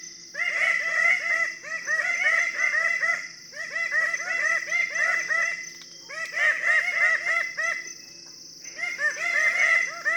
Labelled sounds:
Red Bird-of-paradise (Paradisaea rubra)
- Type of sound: song